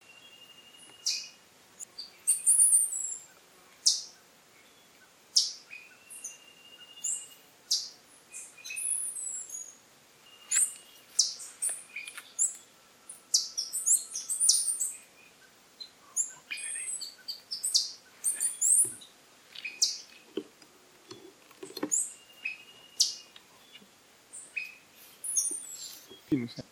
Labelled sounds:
Green Honeycreeper (Chlorophanes spiza)
- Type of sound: call
- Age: adult
- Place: Sinop, Cascalheiras - Mato Grosso, Brazil
- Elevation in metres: 340
- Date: 2022-09-18 7:21
- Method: in the hand